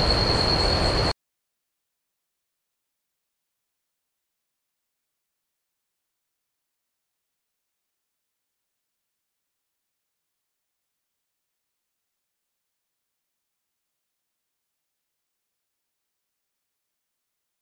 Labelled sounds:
Golden-tailed Sapphire (Chrysuronia oenone)